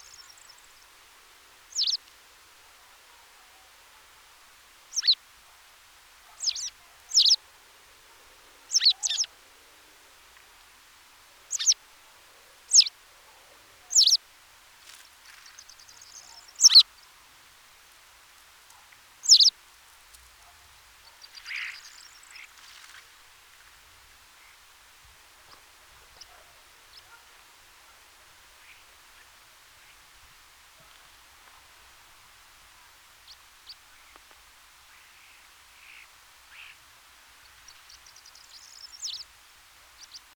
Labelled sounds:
White Wagtail (Motacilla alba)
- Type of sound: call